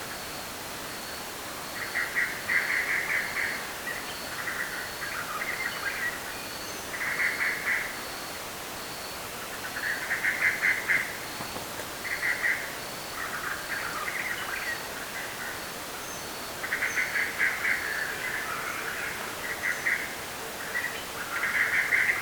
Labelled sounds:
Little Greenbul (Eurillas virens)
- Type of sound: song